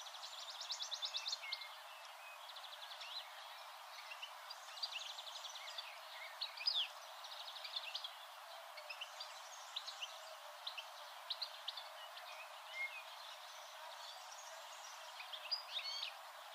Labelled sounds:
Western Bonelli's Warbler (Phylloscopus bonelli)